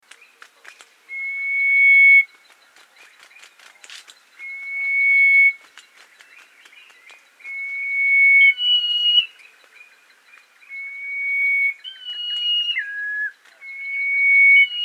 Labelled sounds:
Rubeho Warbler (Scepomycter rubehoensis)
- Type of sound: duet, song
- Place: Kilosa, Morogoro Region, Tanzania
- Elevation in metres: 1900
- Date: 2017-10-14 12:03